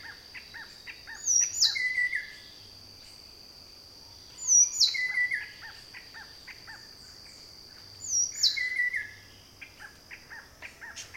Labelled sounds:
White-breasted Wood Wren (Henicorhina leucosticta)
- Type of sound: song